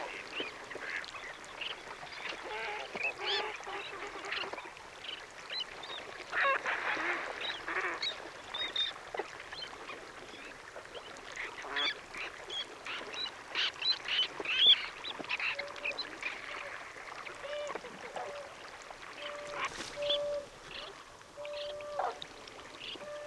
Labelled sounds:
White-winged Tern (Chlidonias leucopterus)
- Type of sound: call
- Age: juvenile
- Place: Durgun, Khovd, Mongolia
- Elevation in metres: 1200
- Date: 2022-09-03 09:00